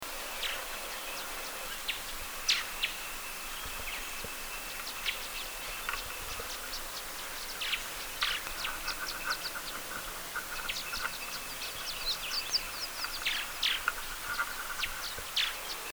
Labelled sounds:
Sinaloa Martin (Progne sinaloae)
- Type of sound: flight call
- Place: Durango Highway KM 211, Sinaloa, Mexico
- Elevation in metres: 2000
- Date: 2015-04-14 07:13